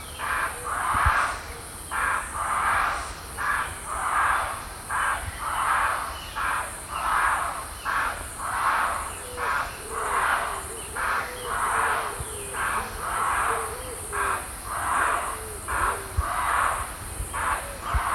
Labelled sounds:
Buff-headed Coucal (Centropus milo)
- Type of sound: call